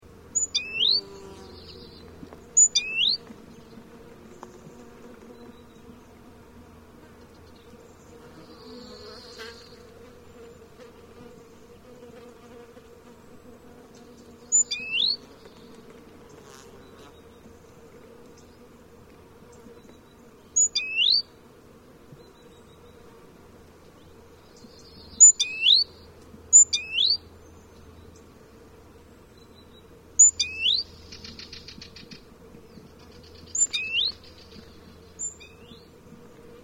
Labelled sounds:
Great Tit (Parus major)
- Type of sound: call
- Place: Sant Pau de la Guàrdia, Anoia, Catalunya, Spain
- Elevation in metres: 650
- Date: 2014-11-01 09:55